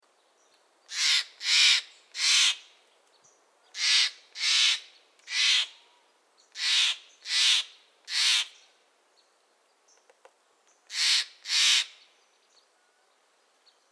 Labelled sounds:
Steller's Jay (Cyanocitta stelleri)
- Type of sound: call
- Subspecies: macrolopha
- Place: Crest Trail, Chiricahua Mountains, United States
- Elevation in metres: 2700
- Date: 2022-08-01 09:36